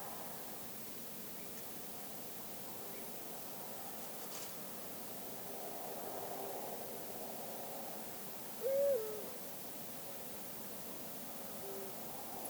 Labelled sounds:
Eurasian Eagle-Owl (Bubo bubo)
- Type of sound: song